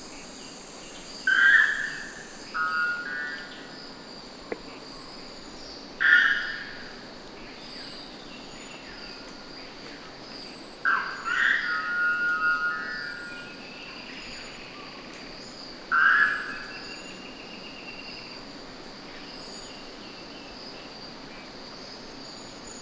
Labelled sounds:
White Bellbird (Procnias albus)
- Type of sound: canto